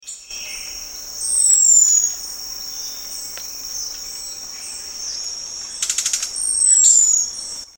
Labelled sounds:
Blue-breasted Blue Flycatcher (Cyornis herioti)
- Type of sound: call
- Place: Hamut Camp #2, Baliuag, Sierra Madre Mountains, Luzon, Philippines
- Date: 2009-05-13 07:00
- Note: male seen, little chatter infront of call